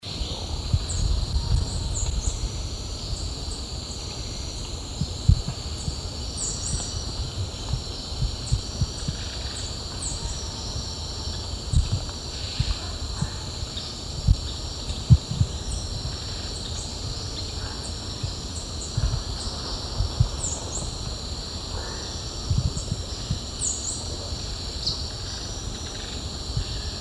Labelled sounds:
Yellow-shouldered Grosbeak (Parkerthraustes humeralis)
- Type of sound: call
- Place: Napo: El Para, E of Archidona, Ecuador
- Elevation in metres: 800
- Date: 2002-07-15 10:40